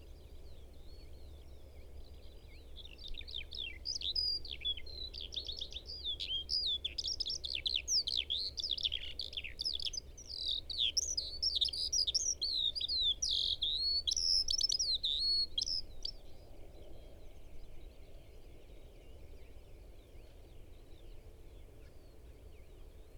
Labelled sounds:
Eurasian Skylark (Alauda arvensis)